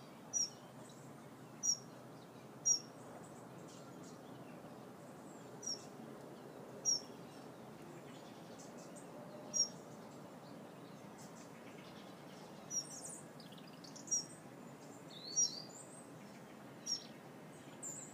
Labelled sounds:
Dunnock (Prunella modularis)
- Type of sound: call